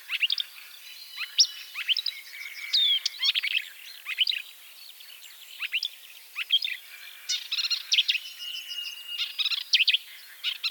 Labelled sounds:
Marsh Warbler (Acrocephalus palustris)
- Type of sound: song